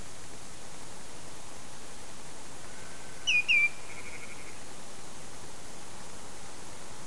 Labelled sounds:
Common Greenshank (Tringa nebularia)
- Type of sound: call
- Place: Tacumshin Lake (East End), County Wexford, Ireland
- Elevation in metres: 0
- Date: 2022-04-03 22:00